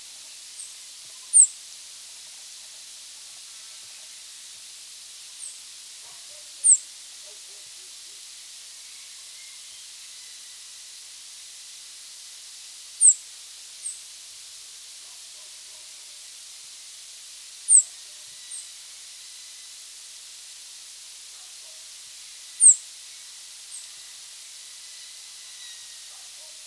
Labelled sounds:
Rock Bunting (Emberiza cia)
- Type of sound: alarm call
- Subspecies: par
- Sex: female, male
- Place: Mtskheta-Mtianeti, Georgia
- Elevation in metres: 1000
- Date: 2019-06-05 17:00
- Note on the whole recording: alarm calls of two birds (a pair) carrying food